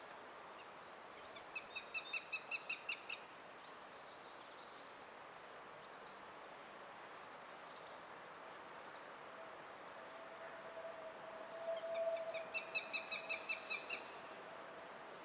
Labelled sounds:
Eurasian Jay (Garrulus glandarius)
- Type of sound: call, imitating Accipiter gentilis(?)
- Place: Berlin, Berlin, Germany
- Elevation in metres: 40
- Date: 2017-12-12 08:33